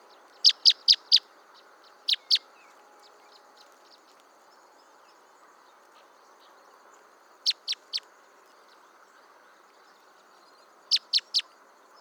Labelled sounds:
Red Crossbill (Loxia curvirostra)
- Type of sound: call
- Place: Forest Beach MIgratory Preserve, Ozaukee County, Wisconsin, United States
- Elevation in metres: 207
- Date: 2012-08-12 07:00
- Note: Type 3